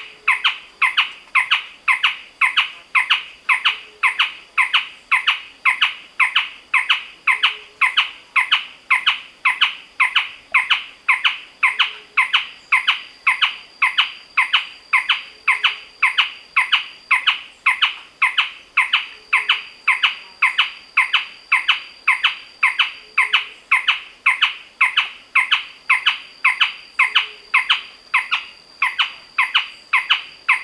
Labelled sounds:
Long-tailed Tapaculo (Scytalopus micropterus)
- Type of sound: song